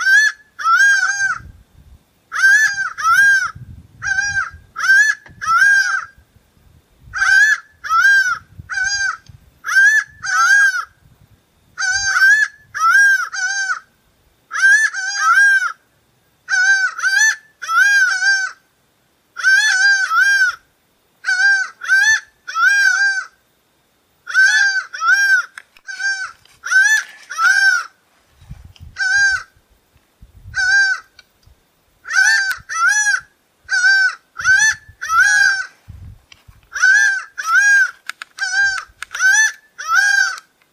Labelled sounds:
Laughing Falcon (Herpetotheres cachinnans)
- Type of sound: song